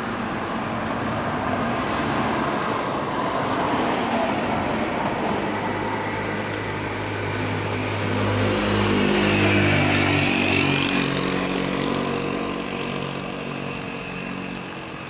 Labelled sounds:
Common Myna (Acridotheres tristis)